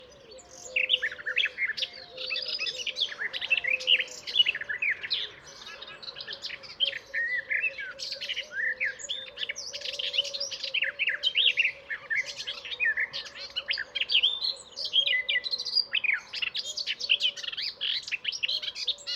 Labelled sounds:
Garden Warbler (Sylvia borin)
- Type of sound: song
- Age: adult
- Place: Chassey, Côte-d'Or, Bourgogne-Franche-Comté, France
- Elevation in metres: 311
- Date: 2020-05-05 08:47